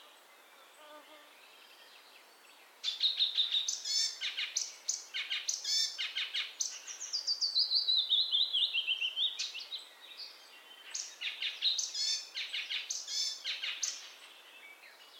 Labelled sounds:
Icterine Warbler (Hippolais icterina)
- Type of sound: song